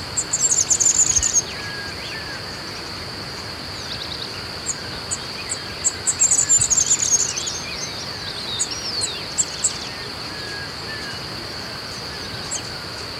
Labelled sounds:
Masked Flowerpiercer (Diglossa cyanea)
- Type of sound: song